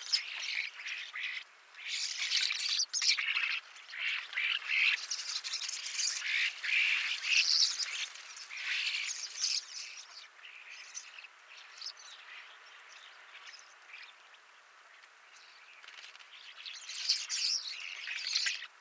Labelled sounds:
Common Starling (Sturnus vulgaris)